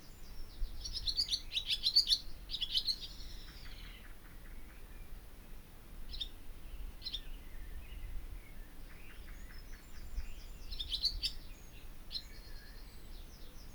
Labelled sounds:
Barn Swallow (Hirundo rustica)
- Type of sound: song